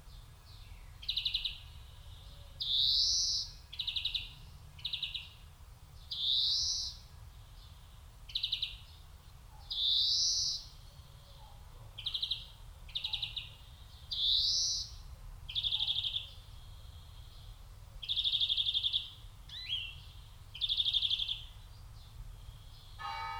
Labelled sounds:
European Greenfinch (Chloris chloris)
- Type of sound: song